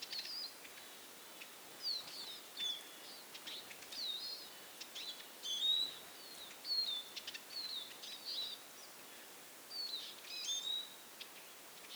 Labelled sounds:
Eurasian Siskin (Spinus spinus)